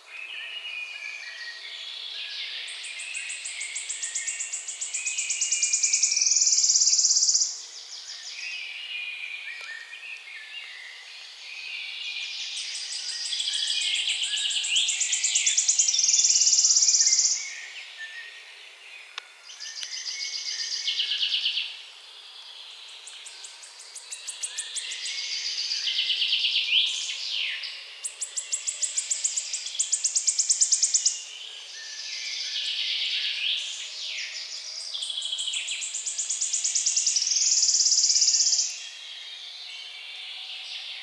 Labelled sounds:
Wood Warbler (Phylloscopus sibilatrix)
- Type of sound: song